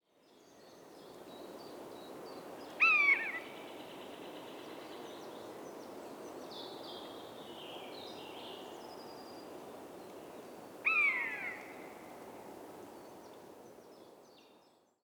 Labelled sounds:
Common Buzzard (Buteo buteo)
- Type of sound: flight call
- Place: Gmina Wyry (near Wyry), Powiat mikołowski, Śląskie, Poland
- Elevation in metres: 260
- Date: 2021-04-22 18:02
- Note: The same birds as XC641626. Pair of birds. Coniferous forest, ME 66, Tascam DR-100 MK III